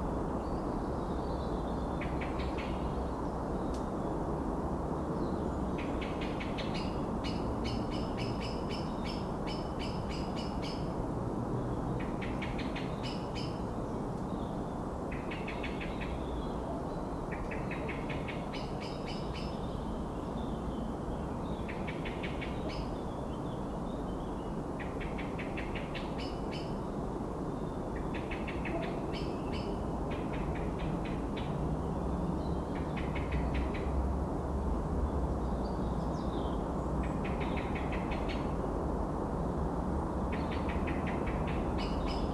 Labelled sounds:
Common Blackbird (Turdus merula)
- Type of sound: song